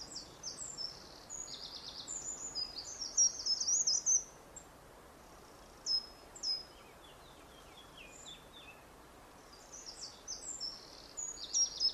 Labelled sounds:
Short-toed Treecreeper (Certhia brachydactyla)